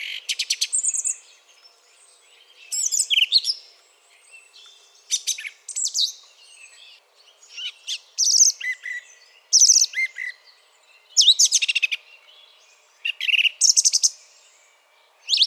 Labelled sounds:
Song Thrush (Turdus philomelos)
- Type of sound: song